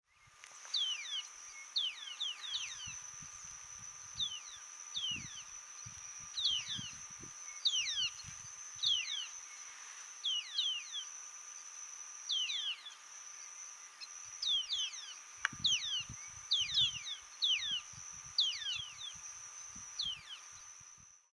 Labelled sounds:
Long-tailed Cinclodes (Cinclodes pabsti)
- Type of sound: call
- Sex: female, male
- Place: Bom Jardim da Serra, Bom Jardim da Serra, Santa Catarina, Brazil
- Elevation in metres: 1400
- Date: 2014-11-18 19:30
- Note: Sound filtered to remove wind noise